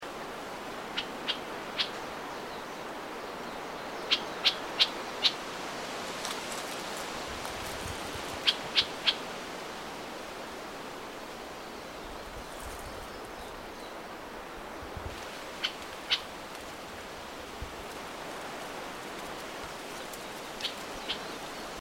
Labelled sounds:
Kauai Elepaio (Chasiempis sclateri)
- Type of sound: call
- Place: Alaka'i Swamp trail, Kaua'i, Hawaii, United States
- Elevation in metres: 1200
- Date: 2010-06-10 11:00
- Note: an adult calling between feeding a recently fledged bird that was sitting quietly nearby